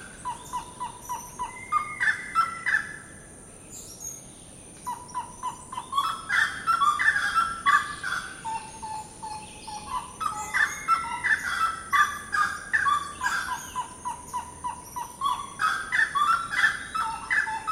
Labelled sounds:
Grey-cowled Wood Rail (Aramides cajaneus)
- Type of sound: call